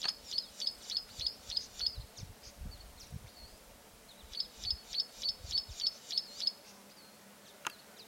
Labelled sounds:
Karoo Prinia (Prinia maculosa)
- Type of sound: call
- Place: Grahamstown (near Alicedale), Western District, Eastern Cape, South Africa
- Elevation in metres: 340
- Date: 2015-04-04 09:30